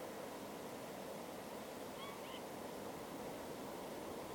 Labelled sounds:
Northern Lapwing (Vanellus vanellus)
- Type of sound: call, flight call, nocturnal flight call
- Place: Great Britain (near Meppershall), Central Bedfordshire, England, United Kingdom
- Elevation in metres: 70
- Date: 2020-03-03 22:45